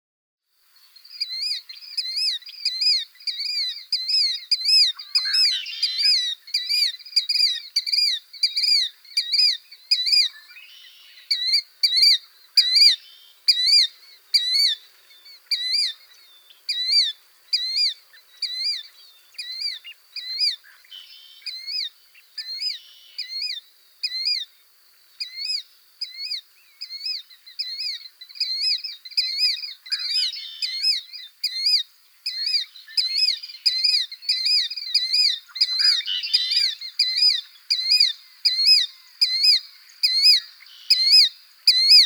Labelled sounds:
Killdeer (Charadrius vociferus)
- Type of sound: flight call
- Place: Shiloh Marsh, Merritt Island National Wildlife Refuge, Volusia County, Florida, United States
- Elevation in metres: 0
- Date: 2014-02-25 08:51
- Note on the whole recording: circled high over marsh and then joined by a second Killdeer as it flew away at end of recording